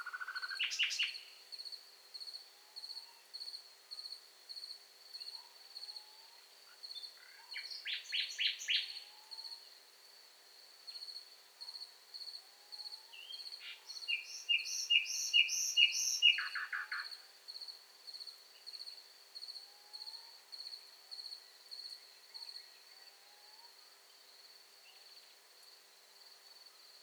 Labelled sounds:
Common Nightingale (Luscinia megarhynchos)